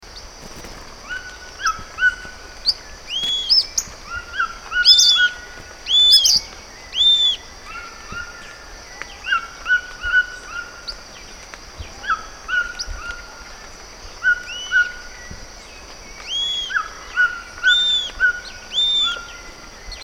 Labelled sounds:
Grey-crowned Flatbill (Tolmomyias poliocephalus)
- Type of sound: song
- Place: Pacajá, Pacajá, Pará, Brazil
- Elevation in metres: 110
- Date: 2015-01-28 08:00